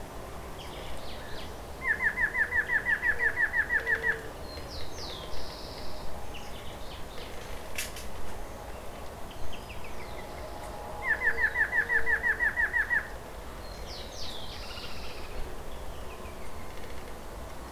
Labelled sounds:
Variable Antshrike (Thamnophilus caerulescens)
- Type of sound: song
- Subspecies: caerulescens
- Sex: female
- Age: adult
- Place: Victoria, Entre Ríos, Argentina
- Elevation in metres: 10
- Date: 2023-10-08 10:17
- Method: in the hand
- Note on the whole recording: Hembra desplazandose y vocalizando en los árboles entre los 2 a 6 metros de altura. Hábitat: Bosques de galería del Rio Parana compuestos principalmente por Salix humboltiana y Tessaria integrifolia. Female moving and singing in trees between 2 to 6 meters high. Habitat: Gallery forests of the Parana River composed mainly of Salix humboltiana and Tessaria integrifolia